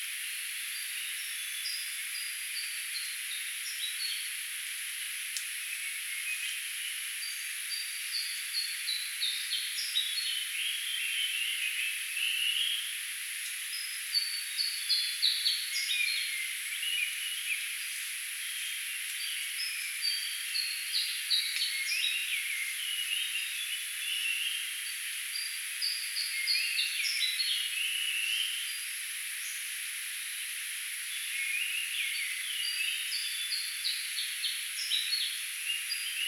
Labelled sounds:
Olive Sunbird (Cyanomitra olivacea)
- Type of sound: song
- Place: Vikongwa camp and general area, Ndundulu, Udzungwa Mts, Tanzania
- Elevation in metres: 1385
- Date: 2018-11-03 06:24